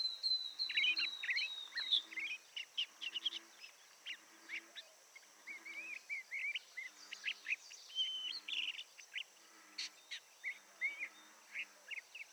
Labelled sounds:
Crissal Thrasher (Toxostoma crissale)